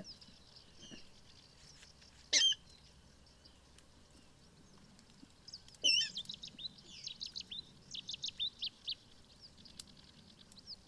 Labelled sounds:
Water Rail (Rallus aquaticus)
- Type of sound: call